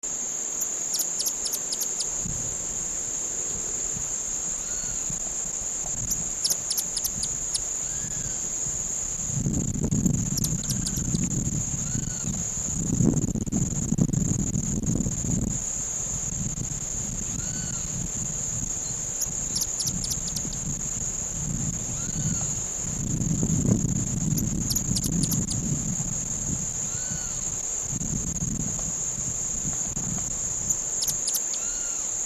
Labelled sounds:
White-crested Tyrannulet (Serpophaga subcristata)
- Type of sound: song
- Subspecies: straminea
- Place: El Bagual Ecological Reserve, Formosa, Argentina
- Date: 1997-06-21